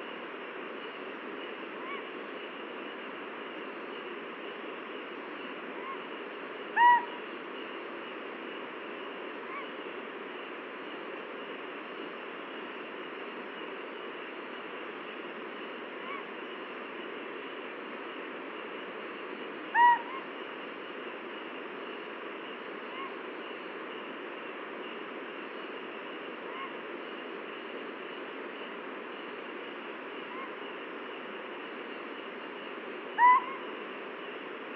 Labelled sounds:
Rinjani Scops Owl (Otus jolandae)
- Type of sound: call